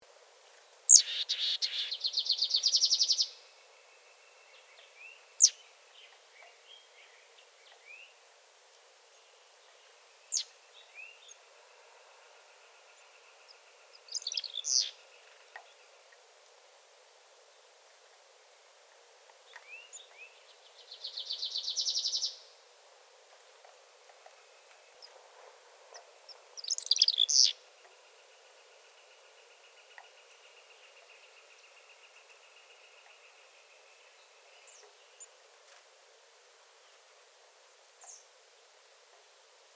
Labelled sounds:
Mexican Chickadee (Poecile sclateri)
- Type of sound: call
- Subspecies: eidos
- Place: United States Barfoot Park, Cochise Co., Arizona, United States
- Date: 2009-05-20 08:45